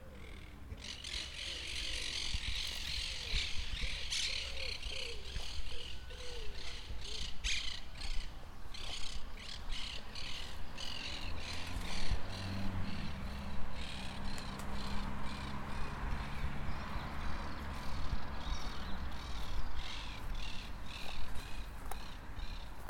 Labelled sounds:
Monk Parakeet (Myiopsitta monachus)
- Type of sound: call
- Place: Tarragonès (near Cambrils), Tarragona, Catalunya, Spain
- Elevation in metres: 30
- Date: 2020-05-12 09:30